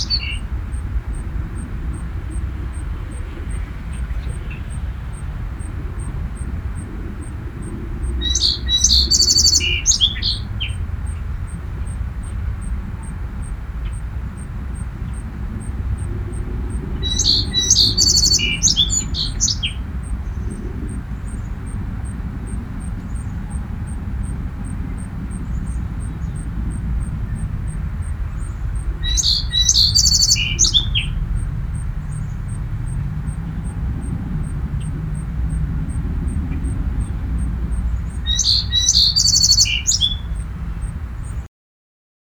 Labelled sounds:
Song Sparrow (Melospiza melodia)
- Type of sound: song